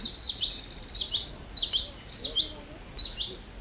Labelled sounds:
Violet Cuckoo (Chrysococcyx xanthorhynchus)
- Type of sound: song
- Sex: male
- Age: adult
- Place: Dairy Farm Nature Park, Singapore
- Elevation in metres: 40
- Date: 2022-05-21 10:04